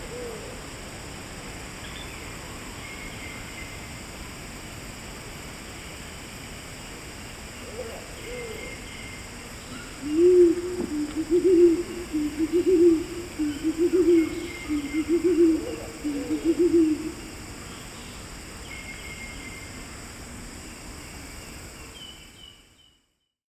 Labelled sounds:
Zoe's Imperial Pigeon (Ducula zoeae)
- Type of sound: song